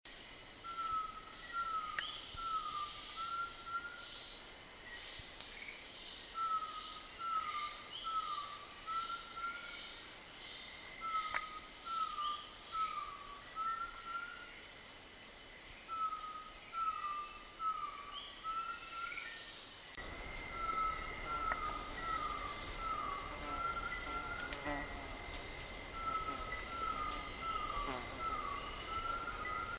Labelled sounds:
Tawny-faced Quail (Rhynchortyx cinctus)
- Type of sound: call
- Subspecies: cinctus
- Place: Altos del Torreón, Altos de Cerro Azul, Panama
- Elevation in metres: 800
- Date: 2011-06-05
- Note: In response to whistle call. Two different birds in different spots on Calle Maipo. One bird has one more note than the other